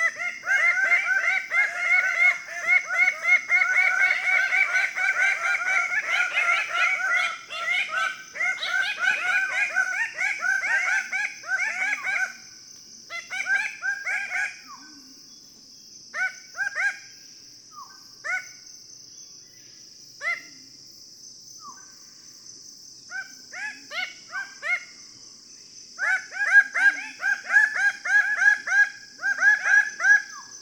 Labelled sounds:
Red Bird-of-paradise (Paradisaea rubra)
- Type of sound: song